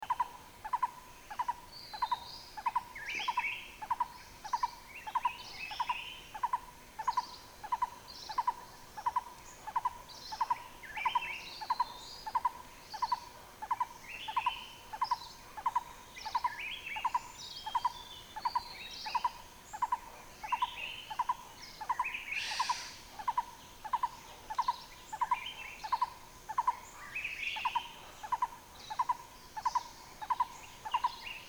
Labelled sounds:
Green-eared Barbet (Psilopogon faiostrictus)
- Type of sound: song
- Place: Sangkrous Preychheu Community Forest, Cambodia
- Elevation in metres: 60
- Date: 2010-11-12 08:10
- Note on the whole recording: [sound file split in two - this is part 2 - XC87666 is same individual] bird not seen